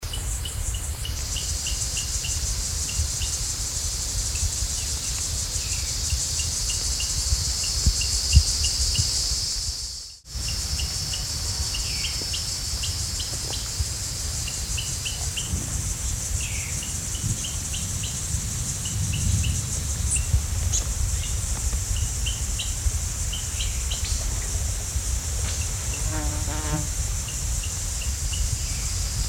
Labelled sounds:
Eared Pygmy Tyrant (Myiornis auricularis)
- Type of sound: call
- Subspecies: auricularis
- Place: Misiones: Parque Provincial Puerto Peninsula (1), Argentina
- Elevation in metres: 233
- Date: 2019-01-18 17:53